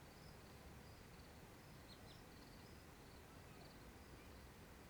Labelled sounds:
Temminck's Stint (Calidris temminckii)
- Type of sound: call, flight call
- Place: Gmina Rydzyna (near Dąbcze), leszczyński, Wielkopolskie, Poland
- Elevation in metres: 90
- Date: 2020-08-18 20:00
- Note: Small water reservoir (ca. 40 ha) close to small city. Flock about 70 birds. Recorder Zoom H1N